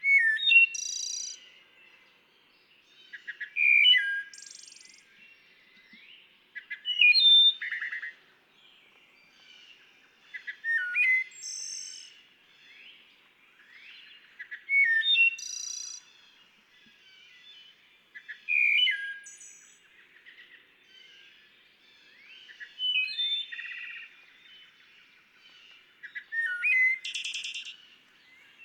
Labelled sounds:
Wood Thrush (Hylocichla mustelina)
- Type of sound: dawn song